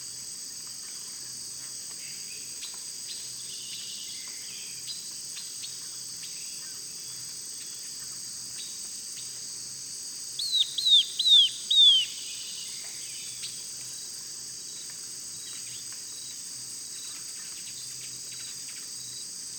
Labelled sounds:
Dusky-capped Woodcreeper (Lepidocolaptes fuscicapillus)
- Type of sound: Song